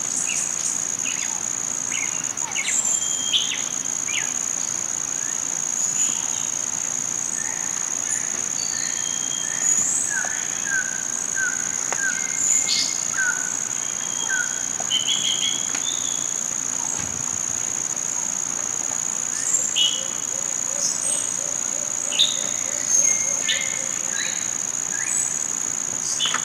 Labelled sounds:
Makira Thrush (Zoothera margaretae)
- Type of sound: song